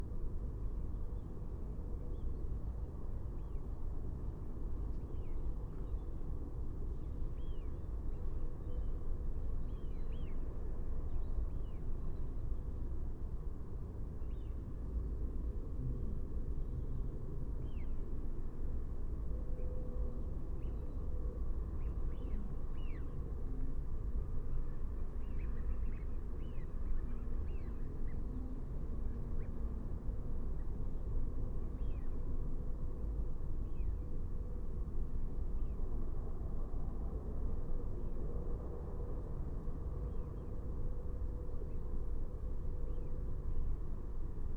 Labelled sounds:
Eurasian Wigeon (Mareca penelope)
- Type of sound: nocturnal flight call
- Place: Neu Wulmstorf (Harburg, Niedersachsen), Germany
- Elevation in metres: 10
- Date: 2020-03-17 22:00
- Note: Recording is not edited, Recorded with Olympus LS-P4 + parabolic mircophone